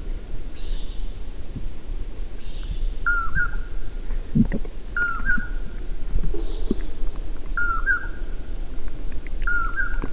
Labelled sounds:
Common Poorwill (Phalaenoptilus nuttallii)
- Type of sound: song